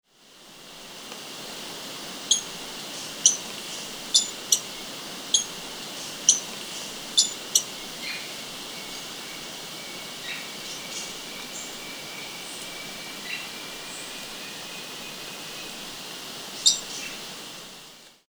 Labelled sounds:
Bahia Tyrannulet (Phylloscartes beckeri)
- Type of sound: canto
- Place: RPPN Serra Bonita, Camacan-BA, Bahia, Brazil
- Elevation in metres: 900
- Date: 2017-06-24 09:20
- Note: habitat:Mata Atlântica - altitude; recorder:Sony PCM-M10; microphone:Sennheiser ME-066; volume setting:7.; weather:Nublado